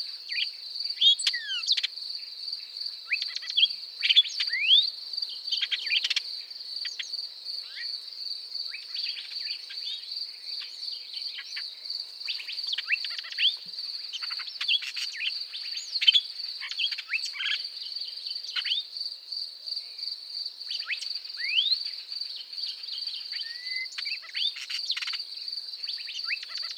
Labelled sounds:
Hooded Oriole (Icterus cucullatus)
- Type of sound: dawn song